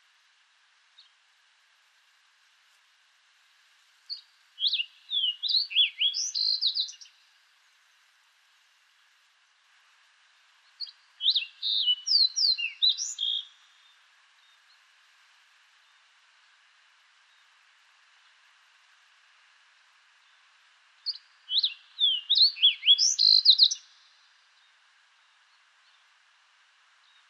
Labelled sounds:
Slate-colored Fox Sparrow (Passerella schistacea)